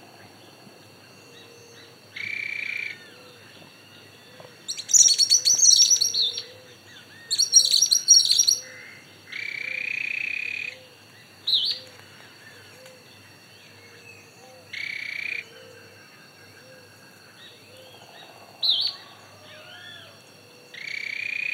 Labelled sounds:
Yellow Tyrannulet (Capsiempis flaveola)